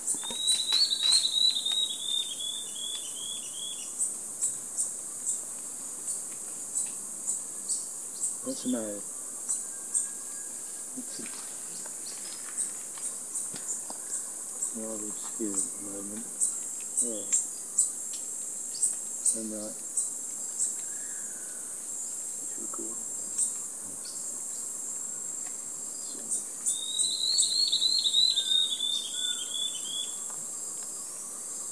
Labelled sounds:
Spotted Antbird (Hylophylax naevioides)
- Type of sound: song
- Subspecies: naevioides
- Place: Pipeline Road (Camino del Oleoducto), after entrance gate; Colon Province, Panama
- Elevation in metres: 70
- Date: 2019-07-05 08:20